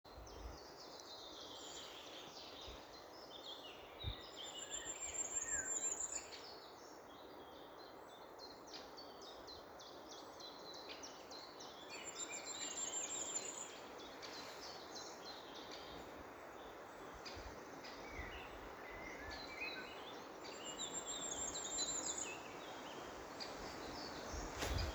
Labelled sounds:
Common Firecrest (Regulus ignicapilla)
- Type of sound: song
- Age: adult
- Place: Uzvaras Līdums, Olaine parish, Olaine Municipality, Latvia
- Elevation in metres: 20
- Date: 2021-03-27 10:20
- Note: Singing in mixed forest